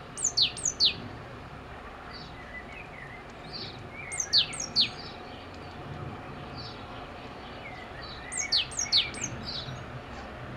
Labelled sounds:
Great Tit (Parus major)
- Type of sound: song